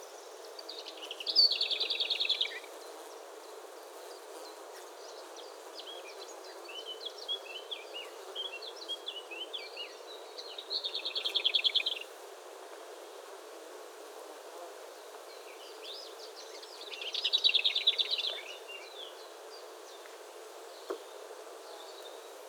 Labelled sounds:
Lesser Whitethroat (Curruca curruca)
- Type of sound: song
- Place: Poligny, Hautes-Alpes, Provence-Alpes-Côte d'Azur, France
- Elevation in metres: 1500
- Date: 2020-07-05 07:30